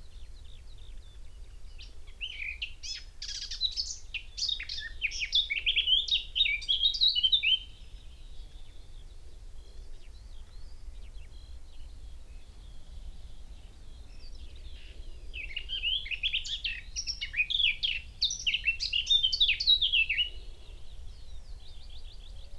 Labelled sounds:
Eurasian Blackcap (Sylvia atricapilla)
- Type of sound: song